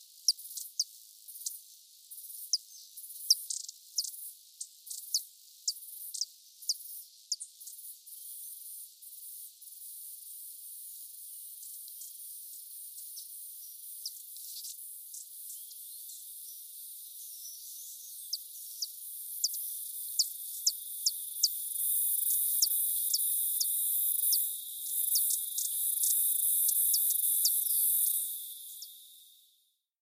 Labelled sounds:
Spangled Coquette (Lophornis stictolophus)
- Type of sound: call
- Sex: female
- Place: Copalinga Lodge (Zamora - Zamora Chinchipe), Ecuador
- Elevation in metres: 950
- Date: 2014-12-30 13:00
- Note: at a verbena bush, the high pitched tjipp-notes are the coquett, the prrrt-call in the background the violet-headed hummingbird